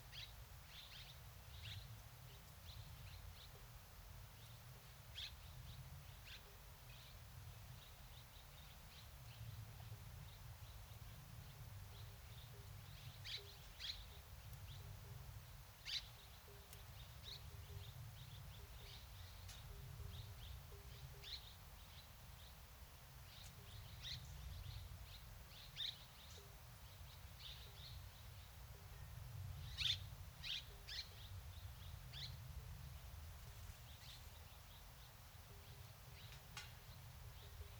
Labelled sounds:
Red-rumped Swallow (Cecropis daurica)
- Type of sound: flight call